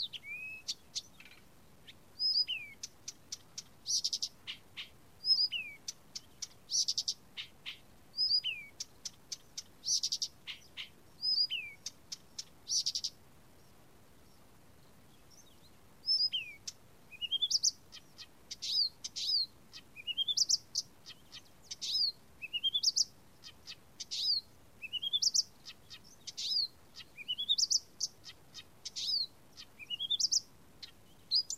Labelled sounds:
Blyth's Reed Warbler (Acrocephalus dumetorum)
- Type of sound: song